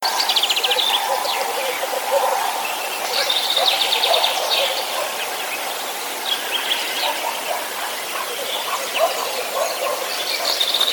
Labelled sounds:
Black Grouse (Lyrurus tetrix)
- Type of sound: song
- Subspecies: tetrix
- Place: Biebrza Marshes, Poland
- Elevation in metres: 80
- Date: 2009-04-09